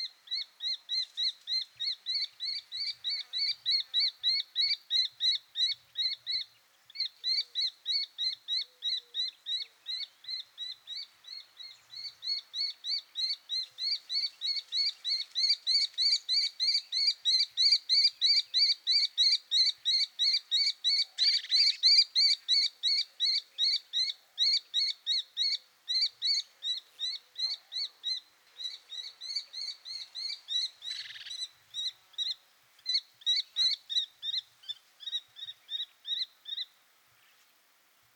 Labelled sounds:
Common Kestrel (Falco tinnunculus)
- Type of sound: call